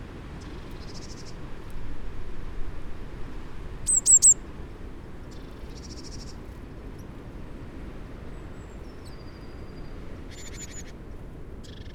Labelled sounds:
Eurasian Blue Tit (Cyanistes caeruleus)
- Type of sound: call